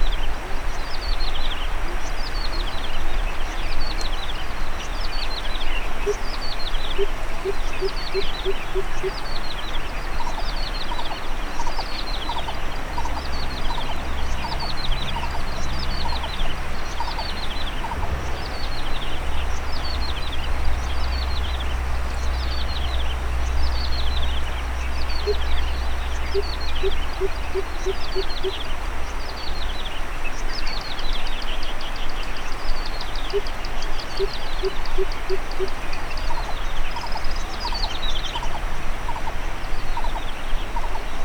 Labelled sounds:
Lesser Coucal (Centropus bengalensis)
- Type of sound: song